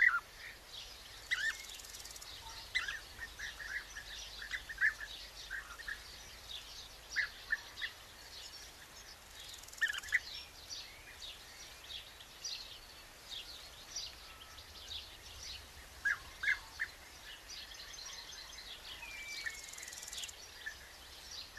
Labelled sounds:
European Bee-eater (Merops apiaster)